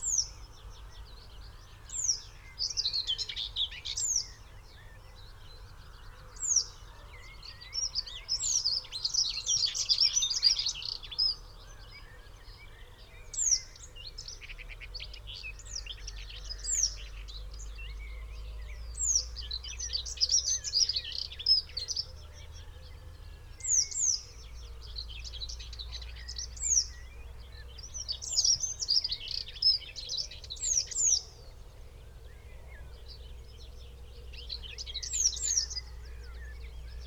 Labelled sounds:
Western Yellow Wagtail (Motacilla flava)